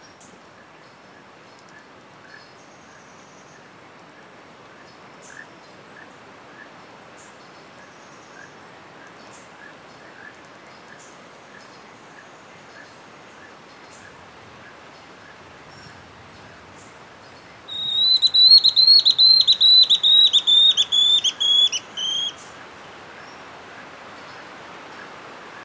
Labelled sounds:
Spotted Antbird (Hylophylax naevioides)
- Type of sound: song